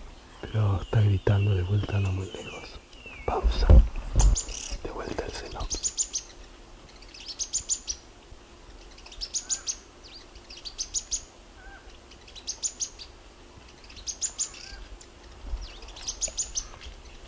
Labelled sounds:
Streaked Xenops (Xenops rutilans)